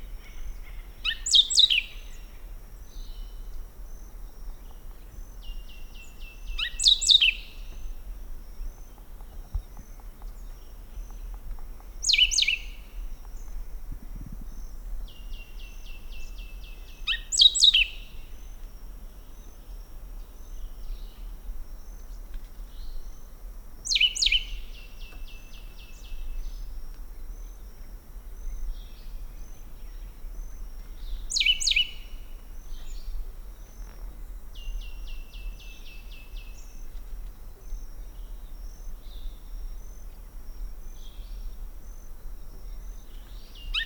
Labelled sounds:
Rusty Sparrow (Aimophila rufescens)
- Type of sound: song